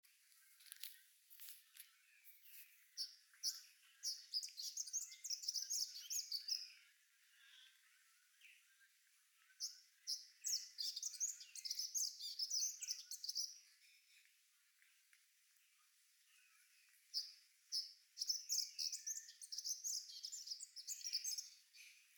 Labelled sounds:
Greater Double-collared Sunbird (Cinnyris afer)
- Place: Aberdeen Plain (near Addo), Sarah Baartman District Municipality, Eastern Cape, South Africa
- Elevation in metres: 140
- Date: 2023-12-20 17:30